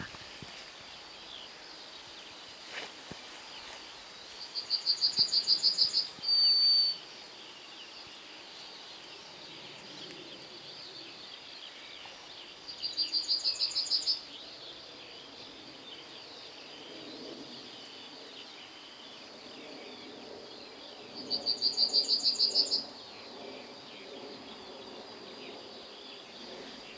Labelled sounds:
Yellowhammer (Emberiza citrinella)
- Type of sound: song
- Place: Garlitz, Weg zum Beobachtungsturm Buckow, Germany
- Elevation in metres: 30
- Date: 2023-05-24 11:44